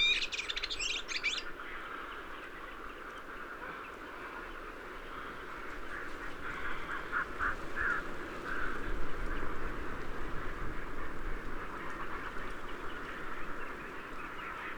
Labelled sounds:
Redwing (Turdus iliacus)